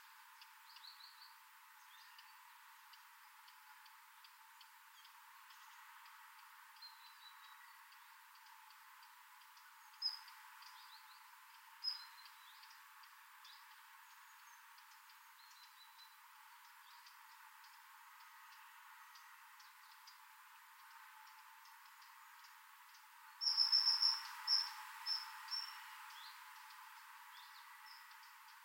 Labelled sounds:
Common Kingfisher (Alcedo atthis)